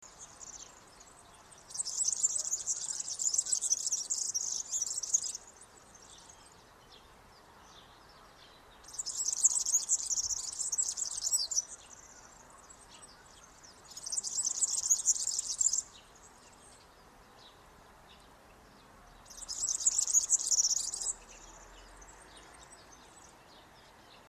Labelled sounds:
European Serin (Serinus serinus)
- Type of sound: song
- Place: Briteiros (Santo Estêvão), Guimarães, Braga, Portugal
- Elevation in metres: 130
- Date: 2019-03-10 15:26